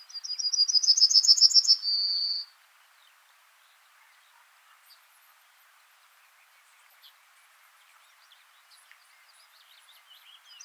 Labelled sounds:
Yellowhammer (Emberiza citrinella)
- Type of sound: song